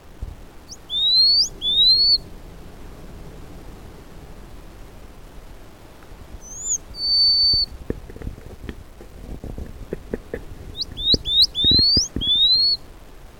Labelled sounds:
Short-clawed Lark (Certhilauda chuana)
- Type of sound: song
- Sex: male
- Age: adult
- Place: Polokwane Local Municipality (near Ga-Matamanyane), Central, Limpopo, South Africa
- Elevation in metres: 1200
- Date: 2016-09-25 09:30
- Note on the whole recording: A male singing from 1-2 tall Vachellia scrub in rural subsistence agriculture region. No filtering or altering was done. This is typical territorial song of the eastern dialect on the Polokwane Plateau